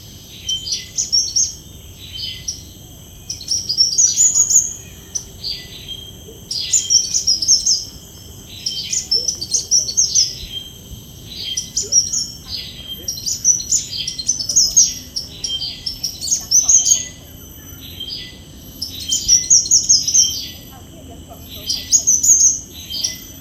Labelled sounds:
Copper-throated Sunbird (Leptocoma calcostetha)
- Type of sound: song
- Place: Sungei Buloh Wetland Reseerve, Singapore
- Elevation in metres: 0
- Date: 2021-08-15 09:57